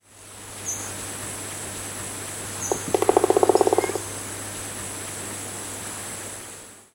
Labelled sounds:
Lineated Woodpecker (Dryocopus lineatus)
- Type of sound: drumming
- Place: Roura, Beauséjour, French Guiana
- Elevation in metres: 110
- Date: 2019-09-10 09:00